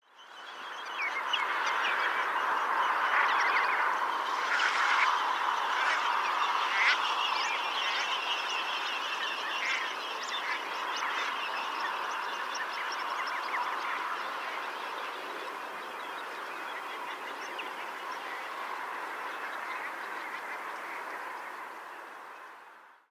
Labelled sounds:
Common Shelduck (Tadorna tadorna)
- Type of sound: call, flight call
- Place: Dublin, Dublin City, County Dublin, Ireland
- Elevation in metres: 10
- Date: 2021-12-31 11:00
- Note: High calls in flight